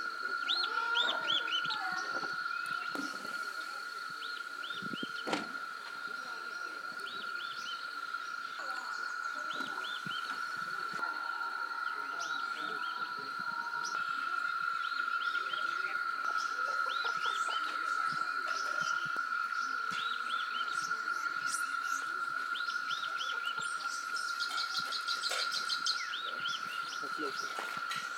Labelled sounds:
Sooty-headed Tyrannulet (Phyllomyias griseiceps)
- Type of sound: song